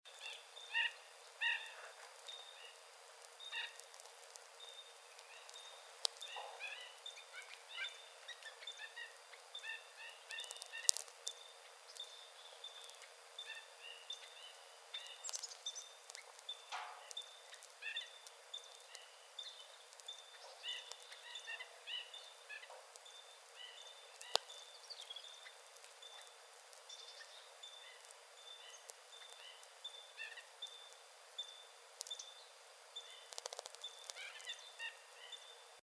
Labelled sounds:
White-breasted Nuthatch (Sitta carolinensis)
- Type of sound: call
- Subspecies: alexandrae
- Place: La Corona Arriba, Sierra San Pedro Martir, Baja California, Mexico
- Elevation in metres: 2500
- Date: 2012-08-16 17:57